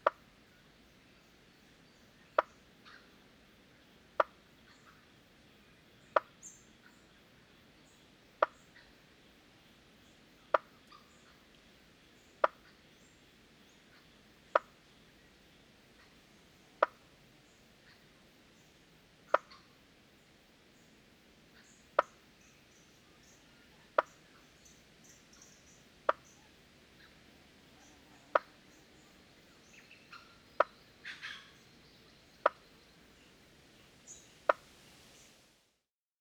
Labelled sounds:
Striped Marsh Frog (Limnodynastes peronii)
- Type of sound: advertisement call